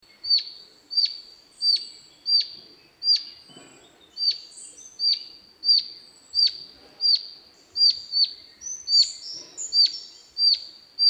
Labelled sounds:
Collared Flycatcher (Ficedula albicollis)
- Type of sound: call, song
- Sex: male
- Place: Białowieża, Podlaskie Voivodeship, Poland
- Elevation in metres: 150
- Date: 2014-06-02 15:00
- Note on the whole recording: habitat: park with old oaks